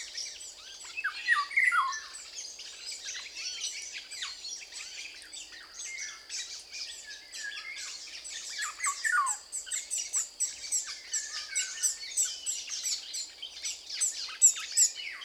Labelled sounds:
Eurasian Golden Oriole (Oriolus oriolus)